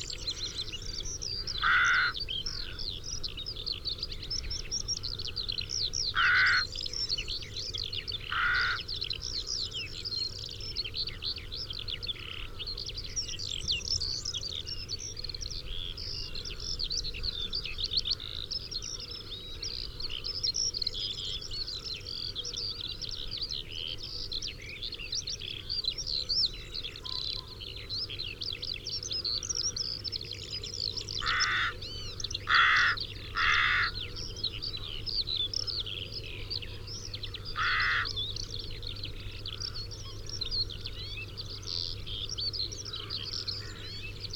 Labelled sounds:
Rook (Corvus frugilegus)